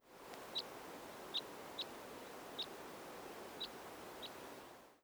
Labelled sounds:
Red Crossbill (Loxia curvirostra)
- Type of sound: flight call
- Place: Aardlapalu, Kastre Rural Municipality, Tartu maakond, Estonia
- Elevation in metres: 30
- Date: 2022-08-08 06:30